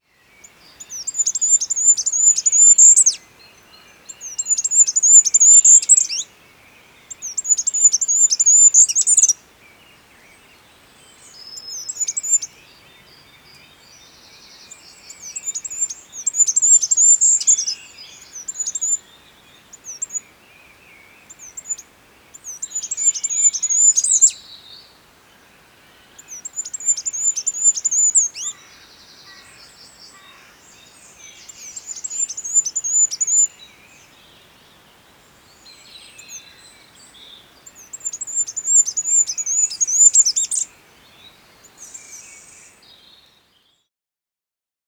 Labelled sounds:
Goldcrest (Regulus regulus)
- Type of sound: song
- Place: Teignbridge District (near Bovey Tracey), Devon, England, United Kingdom
- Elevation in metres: 280
- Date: 2017-03-11 07:00